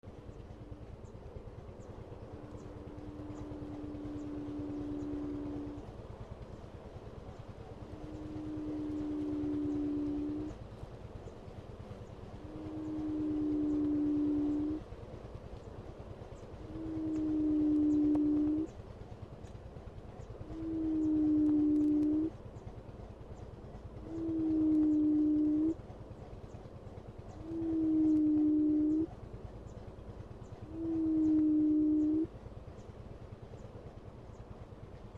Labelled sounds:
Common Buttonquail (Turnix sylvaticus)
- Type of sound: song
- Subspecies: sylvaticus
- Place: sidi moussa-oualidia, el jadida, marruecos, Morocco
- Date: 2017-06-21